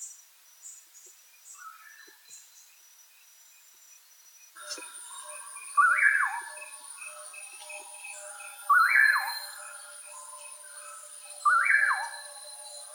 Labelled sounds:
Pauraque (Nyctidromus albicollis)
- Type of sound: song